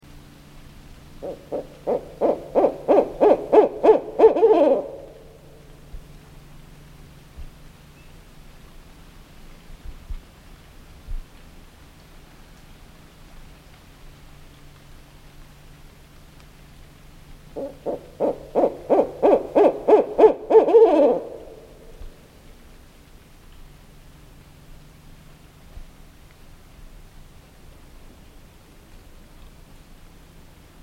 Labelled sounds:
Barred Owl (Strix varia)
- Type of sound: song
- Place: Southwest Harbor, ME, United States
- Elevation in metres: 30
- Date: 2009-09-02